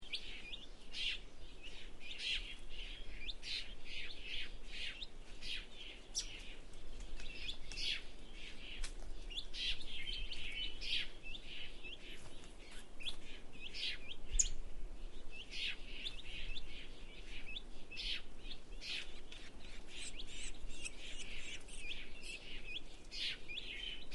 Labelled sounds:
Galapagos Flycatcher (Myiarchus magnirostris)
- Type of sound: begging call
- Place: Camino a Bahia Tortuga, Puerto Ayora, Santa Cruz, Galapagos, Ecuador
- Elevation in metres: 30
- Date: 2011-04-01 10:36
- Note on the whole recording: Begging calls from a couple juveniles, with as many as 6 birds (adults + young) present at one time